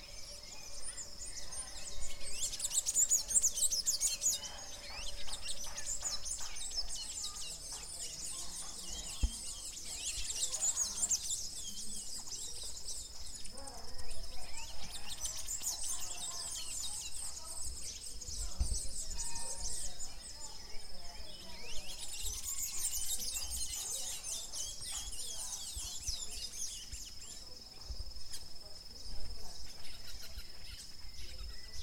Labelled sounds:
Palm Tanager (Thraupis palmarum)
- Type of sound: call